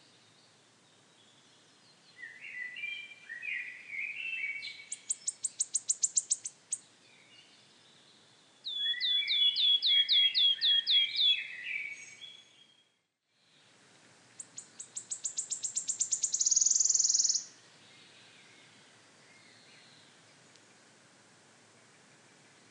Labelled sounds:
Wood Warbler (Phylloscopus sibilatrix)
- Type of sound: song